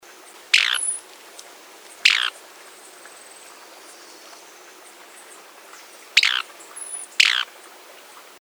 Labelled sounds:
Rufous-crowned Tody-Flycatcher (Poecilotriccus ruficeps)
- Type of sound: song
- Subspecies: ruficeps
- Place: Cabañas San Isidro, Cosanga, Napo, Ecuador
- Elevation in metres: 2100
- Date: 2001-11-11 12:00